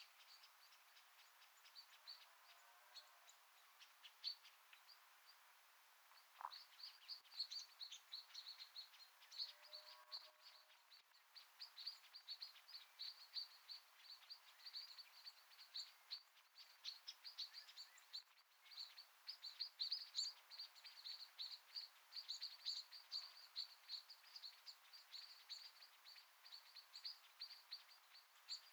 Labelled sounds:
Common Blackbird (Turdus merula)
- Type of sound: call